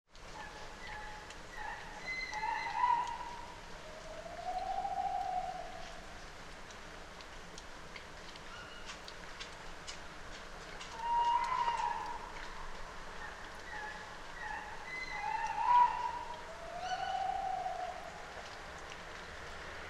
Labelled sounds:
Tawny Owl (Strix aluco)
- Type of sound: call, song
- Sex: female, male
- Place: Tuin Rijmenam, Antwerpen, Vlaanderen, Belgium
- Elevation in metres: 10
- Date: 2021-01-24 23:30
- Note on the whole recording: Several vocalizations including bubbling song